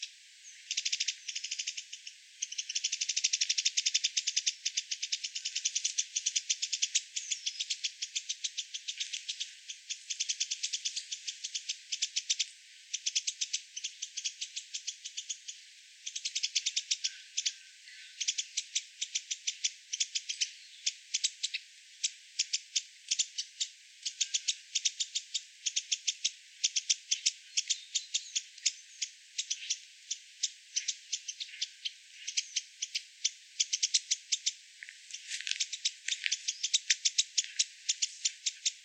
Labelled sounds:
Cetti's Warbler (Cettia cetti)
- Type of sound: alarm call
- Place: Marais de Remoules (Camargue), Arles, Bouches-du-Rhone, France
- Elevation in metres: 0
- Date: 2017-02-26 08:00